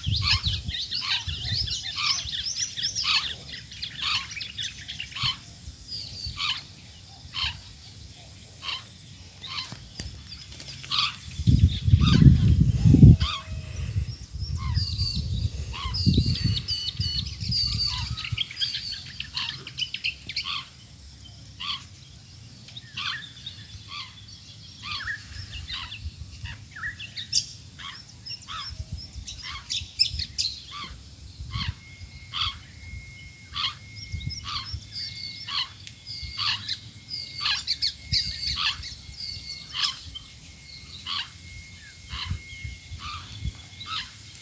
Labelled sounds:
White-browed Crake (Poliolimnas cinereus)